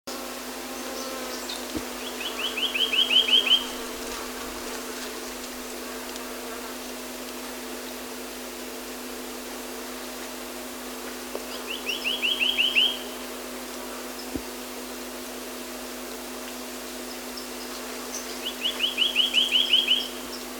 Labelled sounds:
Reunion Cuckooshrike (Lalage newtoni)
- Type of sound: song
- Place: Plaine de Chicots, Reunion, France
- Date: 1995-10-04